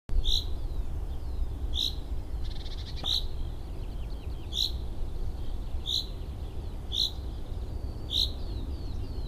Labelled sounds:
Common Chaffinch (Fringilla coelebs)
- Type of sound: call
- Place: Dahme-Spreewald (near Heidesee), Brandenburg, Germany
- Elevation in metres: 30
- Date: 2013-07-04 07:05